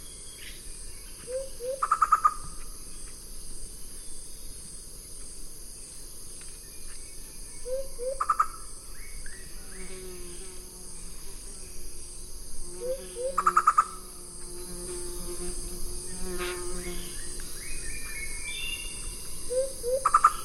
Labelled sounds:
Black Laughingthrush (Melanocichla lugubris)
- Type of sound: song
- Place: Sumatra, Kabupaten Nagan Raya, Aceh, Indonesia
- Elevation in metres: 1100
- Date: 2019-07-14 08:30